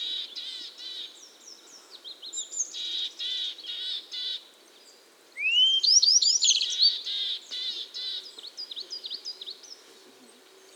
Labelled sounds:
Yellow-browed Bunting (Emberiza chrysophrys)
- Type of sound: song